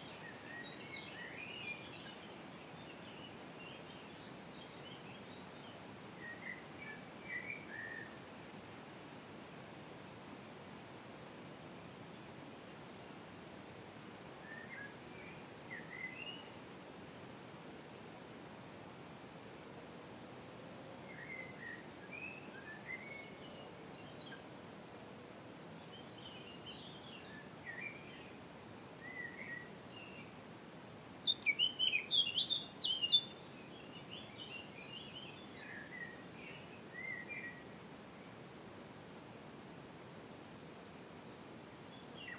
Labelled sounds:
Eurasian Golden Oriole (Oriolus oriolus)
- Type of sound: song